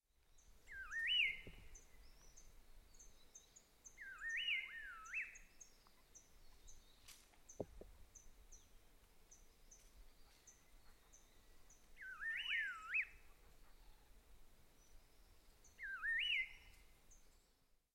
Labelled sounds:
Assam Laughingthrush (Trochalopteron chrysopterum)
- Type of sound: song
- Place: Mount Victoria, Myanmar
- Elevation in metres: 2600
- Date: 2016-03-30 12:30
- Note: 2600m. Small flock moving between cover in on scrubby and burnt slope above road